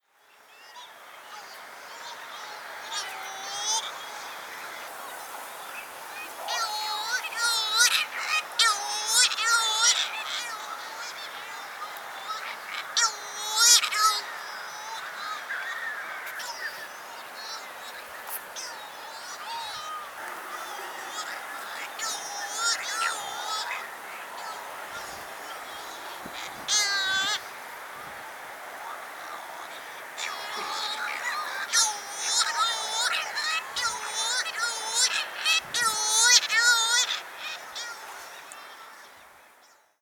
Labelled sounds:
Scopoli's Shearwater (Calonectris diomedea)
- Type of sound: song
- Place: Ventotene, Lazio, Italy
- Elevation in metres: 70
- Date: 2013-04-26 22:00